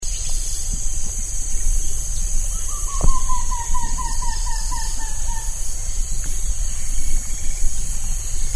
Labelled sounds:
Diard's Trogon (Harpactes diardii)
- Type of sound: song
- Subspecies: sumatranus
- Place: Johor, Panti Forest Reserve, Ridge Trail, Malaysia
- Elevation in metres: 48
- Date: 2010-10-25 09:07